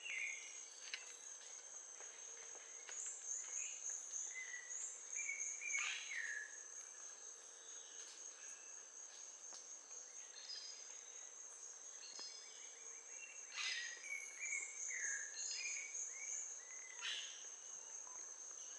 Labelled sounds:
Hauxwell's Thrush (Turdus hauxwelli)